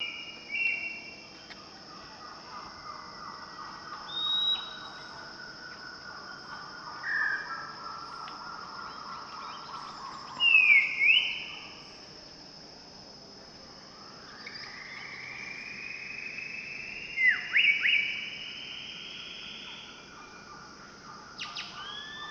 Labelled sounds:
Hauxwell's Thrush (Turdus hauxwelli)
- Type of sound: song
- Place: Madre de Dios, CICRA-Los Amigos Research Station, Peru
- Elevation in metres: 280
- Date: 2010-08-21
- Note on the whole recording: canopy at transition between lowland tropical forest and palm swamp; Field Number: JRS 066